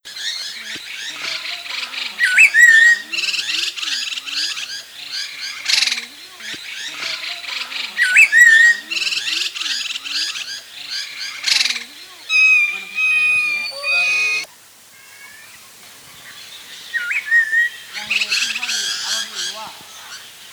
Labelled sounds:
Grey-sided Laughingthrush (Pterorhinus caerulatus)
- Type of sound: call
- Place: Tendy Falls (near Godawari), Lalitpur, Bagmati Province, Nepal
- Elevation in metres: 1700
- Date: 1987-01-19 14:15
- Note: At least one in undergrowth of forested ravine at foot of the mountain